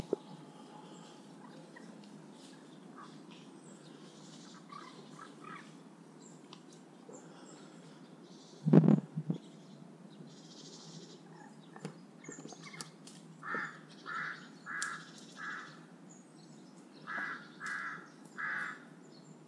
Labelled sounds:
Carrion Crow (Corvus corone)
- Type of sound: aberrant, call
- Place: Bobingen / Schwettinger -in Bayern, Germany
- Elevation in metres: 516
- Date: 2022-10-18